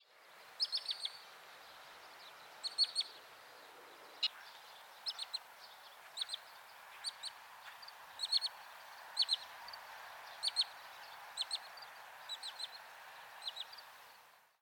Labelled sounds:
Wood Sandpiper (Tringa glareola)
- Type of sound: call, flight call
- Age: juvenile
- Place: Saadiyat Beach Golf Club, Abu Dhabi, United Arab Emirates
- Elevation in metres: 0
- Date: 2019-11-06 17:30
- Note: Bird flying up from reedy pool behind beach and circling, calling. Two bursts of calling, taken given several minutes apart included here. High pass filter at 1000Hz/12db to reduce distracting background noise of beach